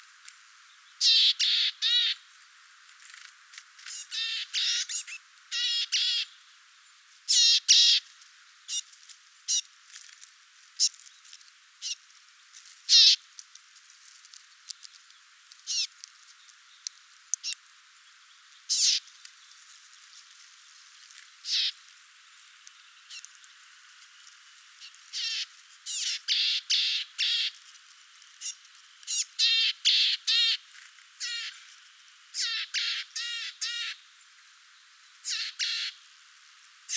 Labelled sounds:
Willow Tit (Poecile montanus)
- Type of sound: call
- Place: Tankhoy, Kabansky District, Zapovednik Reserve, Buryatiya Republits, Russia, Russian Federation
- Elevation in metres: 525
- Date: 2018-05-31 11:38